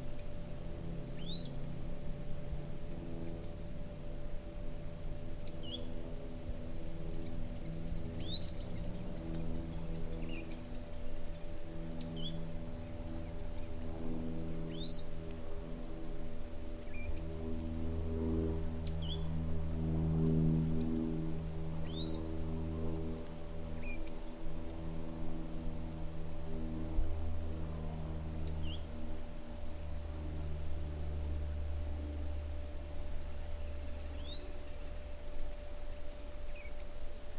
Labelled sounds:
Grey-browed Brushfinch (Arremon assimilis)
- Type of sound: song